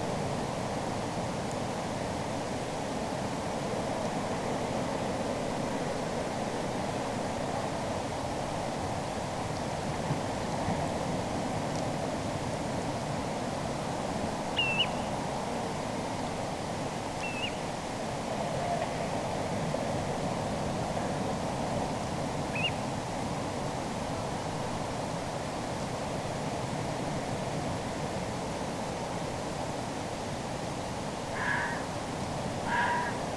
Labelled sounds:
Common Ringed Plover (Charadrius hiaticula)
- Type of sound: nocturnal flight call